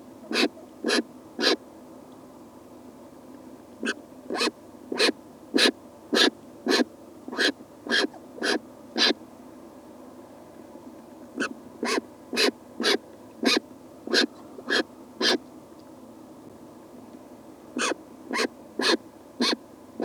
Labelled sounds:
Snow Petrel (Pagodroma nivea)
- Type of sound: call